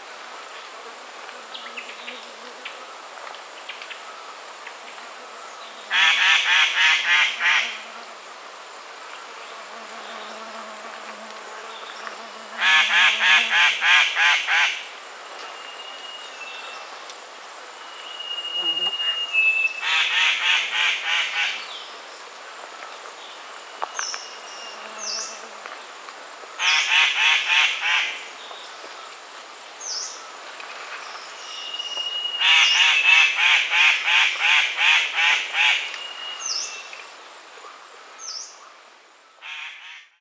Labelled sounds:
Grey Treepie (Dendrocitta formosae)
- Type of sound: call